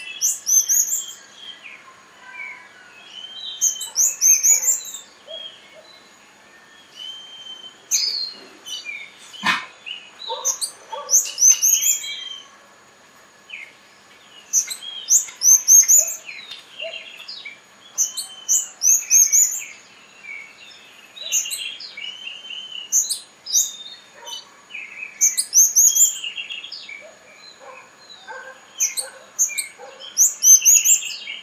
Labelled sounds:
Crowned Slaty Flycatcher (Griseotyrannus aurantioatrocristatus)
- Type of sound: song